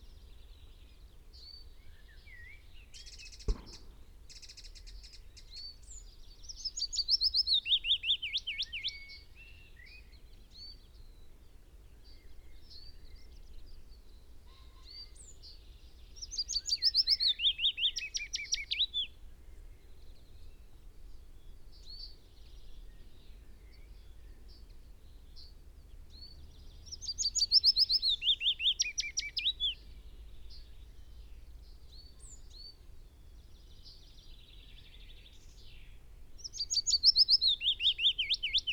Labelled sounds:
Willow Warbler (Phylloscopus trochilus)
- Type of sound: song